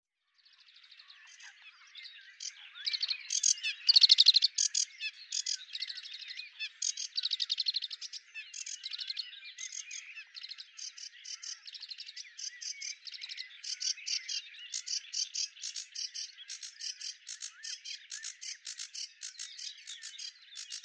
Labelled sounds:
Sedge Warbler (Acrocephalus schoenobaenus)
- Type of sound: song
- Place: Versailleux, Ain, Auvergne-Rhône-Alpes, France
- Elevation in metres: 280
- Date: 2014-05-01 06:00